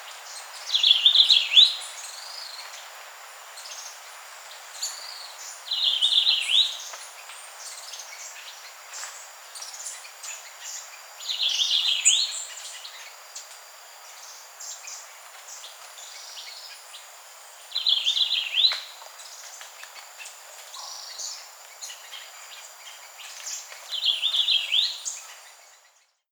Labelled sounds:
Rufous-naped Greenlet (Pachysylvia semibrunnea)
- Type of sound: song
- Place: Napo: V.Sumaco: 1 km S "Wild Sumaco Lodge", Ecuador
- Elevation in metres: 1500
- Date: 2017-10-18 08:30